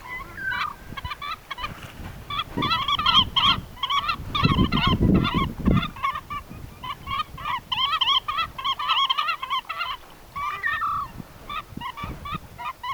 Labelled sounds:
Hooded Grebe (Podiceps gallardoi)
- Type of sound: call